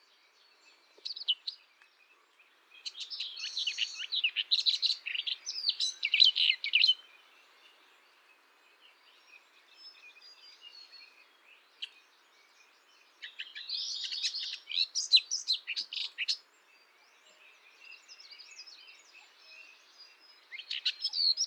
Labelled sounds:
Blunt-winged Warbler (Acrocephalus concinens)
- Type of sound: song
- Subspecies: concinens
- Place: Hu Ping Shan NNR, Hunan province, China
- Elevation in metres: 1575
- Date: 2017-06-05 15:00
- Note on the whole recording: Rank grassy patch in forest clearing with scattered trees. Normalised, 8dB NR, 12dB HP 800Hz. Same bird as XC754286